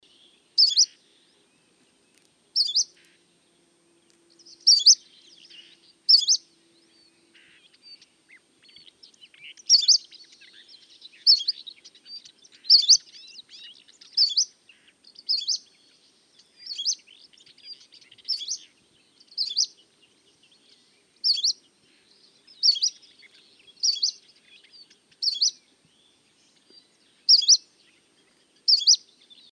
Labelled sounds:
Hume's Leaf Warbler (Phylloscopus humei)
- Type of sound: call
- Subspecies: humei
- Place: Blagadarnoe, Kazakhstan
- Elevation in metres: 1078
- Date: 2011-05-24 05:47